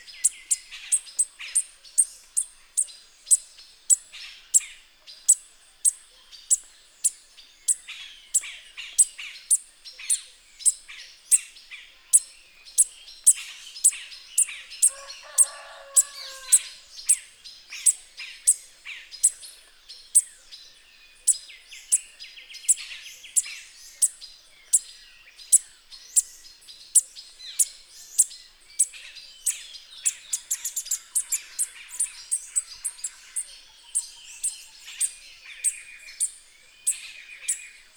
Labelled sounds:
Green-and-gold Tanager (Tangara schrankii)
- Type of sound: dawn song